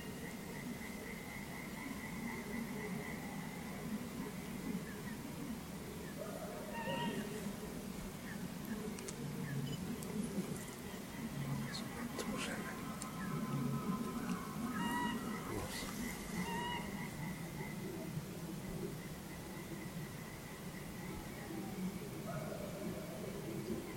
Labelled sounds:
Boreal Owl (Aegolius funereus)
- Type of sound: call